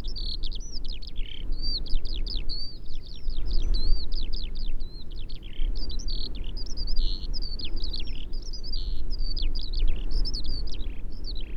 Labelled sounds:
Eurasian Skylark (Alauda arvensis)
- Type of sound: song